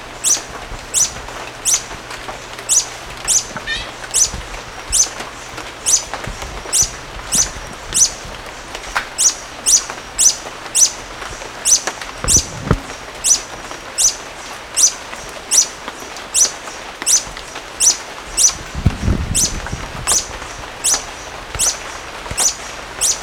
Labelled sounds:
Long-billed Hermit (Phaethornis longirostris)